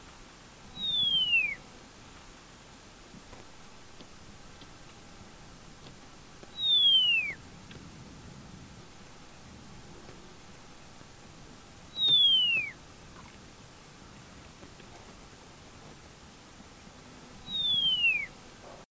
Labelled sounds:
Eastern Long-billed Lark (Certhilauda semitorquata)
- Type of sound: flight call
- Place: Cradock, Stormberg District, Eastern Cape, South Africa
- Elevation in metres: 1300
- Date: 2016-04-16 15:30
- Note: Bird displaying and calling in open grassland in response to playback